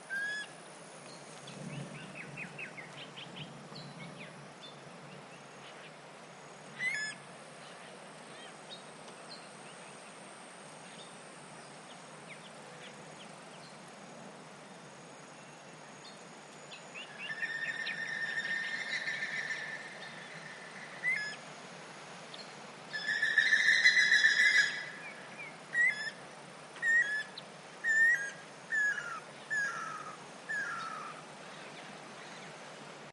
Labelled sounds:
Guira Cuckoo (Guira guira)
- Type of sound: song